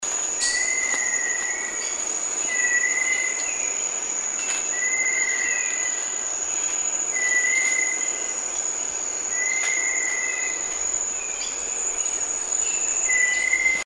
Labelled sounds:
Little Tinamou (Crypturellus soui)
- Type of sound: song
- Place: Bosque del Rio Tigre Lodge, Osa Peninsula, Costa Rica
- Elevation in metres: 130
- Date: 2014-01-21 09:30